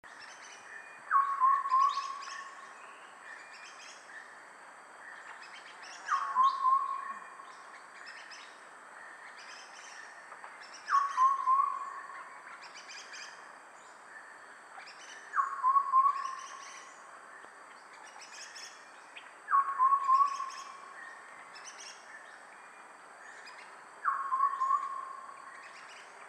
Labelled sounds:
Sunda Scimitar Babbler (Pomatorhinus bornensis)
- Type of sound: song
- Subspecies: occidentalis
- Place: Taman Negara: Merapoh entrance road, Pahang, Malaysia
- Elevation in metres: 180
- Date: 2016-08-23 12:19